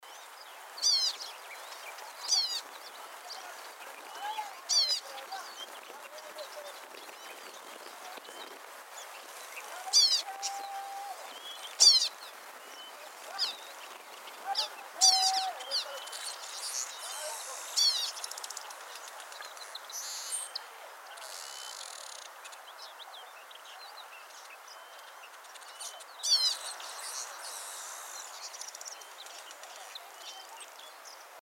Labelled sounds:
Nile Valley Sunbird (Hedydipna metallica)
- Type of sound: call
- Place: Jazan, Saudi Arabia
- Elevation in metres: 70
- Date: 2014-01-21 12:30
- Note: Feeding on acacia flowers